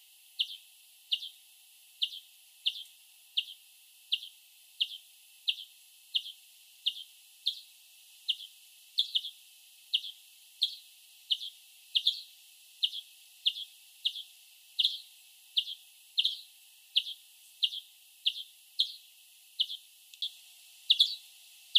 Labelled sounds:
European Greenfinch (Chloris chloris)